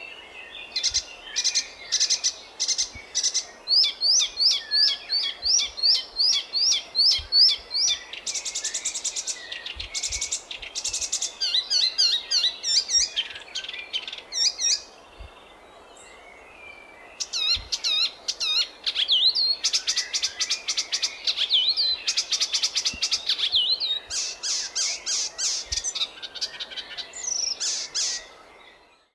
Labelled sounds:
Icterine Warbler (Hippolais icterina)
- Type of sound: song